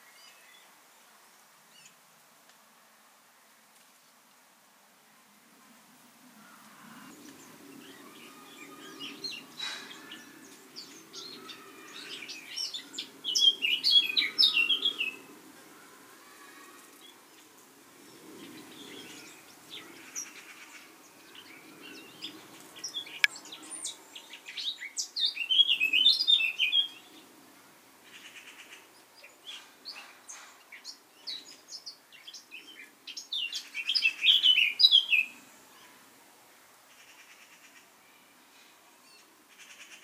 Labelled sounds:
Eurasian Blackcap (Sylvia atricapilla)
- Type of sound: song